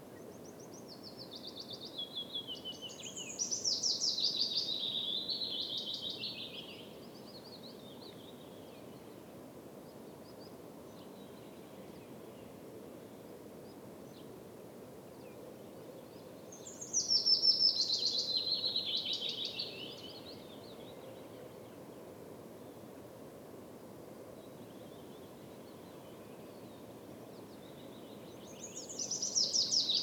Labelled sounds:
Willow Warbler (Phylloscopus trochilus)
- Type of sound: song